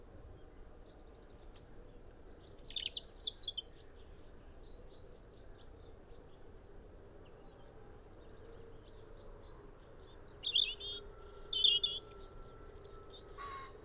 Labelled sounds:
European Robin (Erithacus rubecula)
- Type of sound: song
- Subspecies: melophilus
- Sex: male
- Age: adult
- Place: Ryedale District (near West Lutton), North Yorkshire, England, United Kingdom
- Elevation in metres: 100
- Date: 2022-03-24 07:03